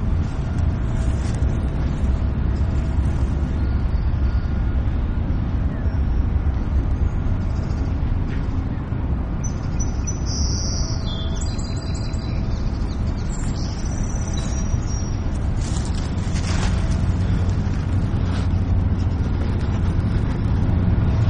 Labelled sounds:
Song Sparrow (Melospiza melodia)
- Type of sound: song